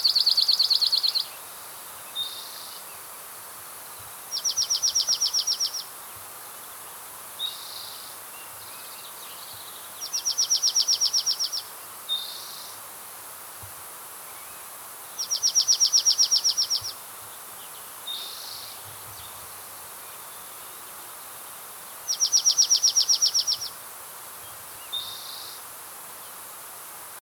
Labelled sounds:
Dark-eyed Junco (Junco hyemalis)
- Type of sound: song